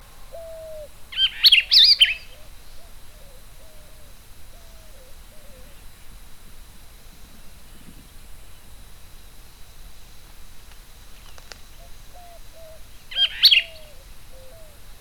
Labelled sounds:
Slaty Vireo (Vireo brevipennis)
- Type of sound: song
- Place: Garbage gulch along Highway 175, Oaxaca, Mexico
- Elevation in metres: 1500
- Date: 2001-03-22 08:00
- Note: ID certainty 100%. (Archiv. tape 126 side A track 30 seq. B)